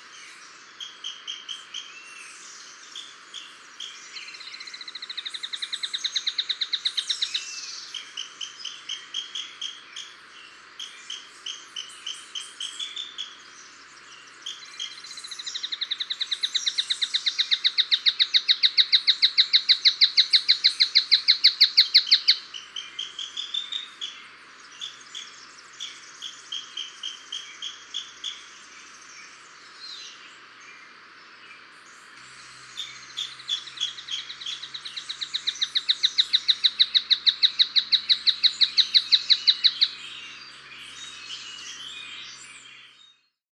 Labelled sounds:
Silvery-fronted Tapaculo (Scytalopus argentifrons)
- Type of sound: song